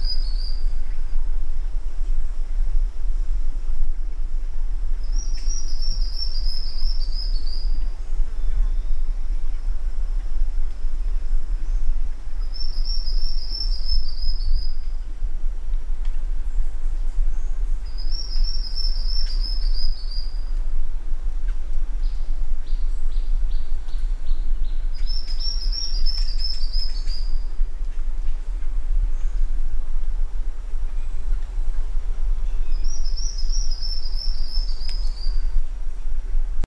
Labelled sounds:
White-bibbed Antbird (Myrmoderus loricatus)
- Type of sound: song